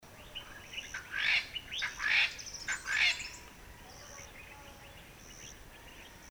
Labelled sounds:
Double-spurred Spurfowl (Pternistis bicalcaratus)
- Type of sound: song
- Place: Coagri, Quinhámel, Biombo, Guinea-Bissau
- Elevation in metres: 10
- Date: 2019-03-09